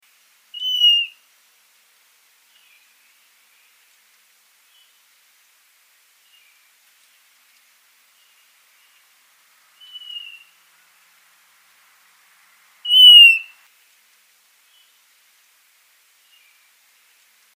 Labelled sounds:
Scallop-breasted Antpitta (Grallaricula loricata)
- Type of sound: song
- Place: Henri Pittier NP, Aragua, Venezuela
- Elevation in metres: 1100
- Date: 2009-02-27